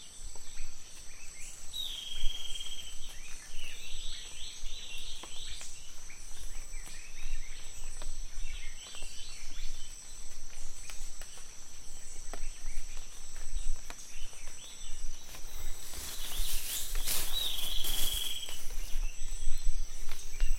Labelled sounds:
Swainson's Thrush (Catharus ustulatus)